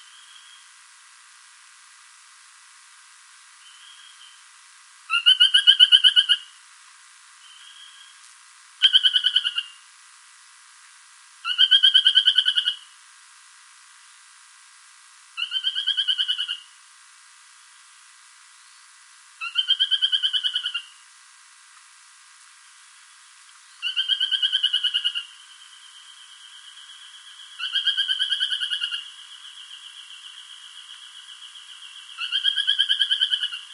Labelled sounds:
Narino Tapaculo (Scytalopus vicinior)